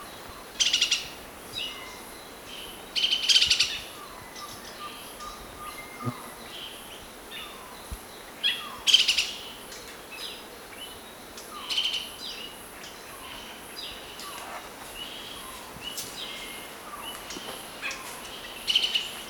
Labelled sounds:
Yellow-streaked Greenbul (Phyllastrephus flavostriatus)
- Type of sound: call
- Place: Vikongwa camp and general area, Ndundulu, Udzungwa Mts, Tanzania
- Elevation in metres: 1400
- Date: 2018-11-04 12:22